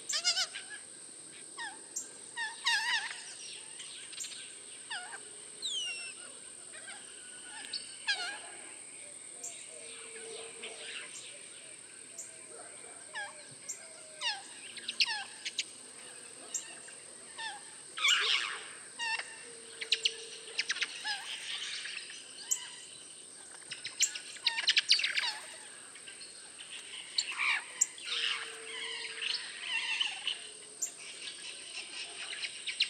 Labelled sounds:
White-fronted Amazon (Amazona albifrons)
- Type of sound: call